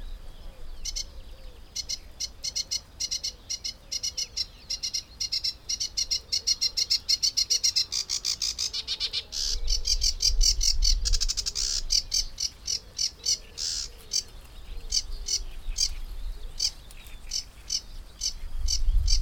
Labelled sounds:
Sedge Warbler (Acrocephalus schoenobaenus)
- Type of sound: song